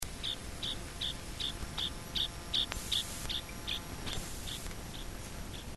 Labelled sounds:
Neblina Tapaculo (Scytalopus altirostris)
- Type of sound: song
- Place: Peru Atalaya, Leimebamba, Amazonas, Peru
- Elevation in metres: 3400